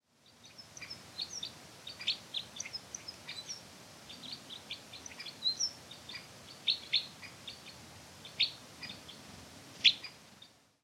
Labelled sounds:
Red Crossbill (Loxia curvirostra)
- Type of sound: flight call, song
- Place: Vindeln, Vindeln Municipality, Västerbottens län, Sweden
- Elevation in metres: 170
- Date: 2024-02-18 10:00